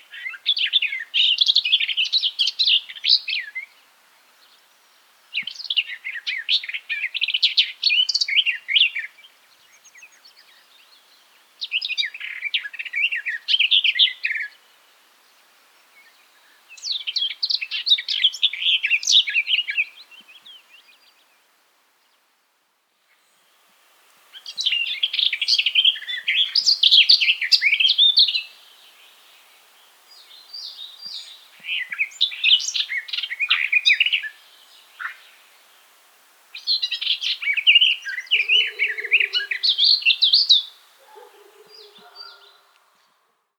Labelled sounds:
Garden Warbler (Sylvia borin)
- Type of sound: song